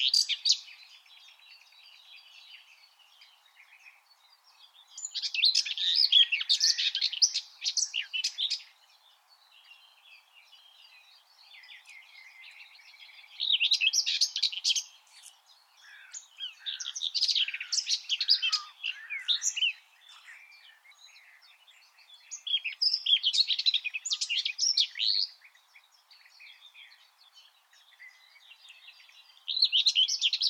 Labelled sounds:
Common Whitethroat (Curruca communis)
- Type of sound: song